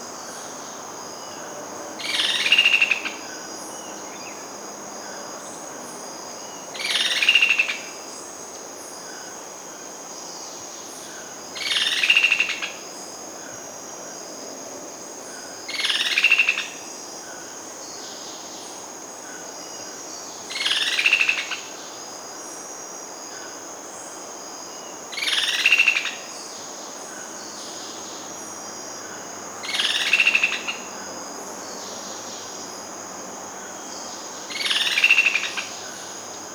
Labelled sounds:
Buff-throated Foliage-gleaner (Automolus ochrolaemus)
- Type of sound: song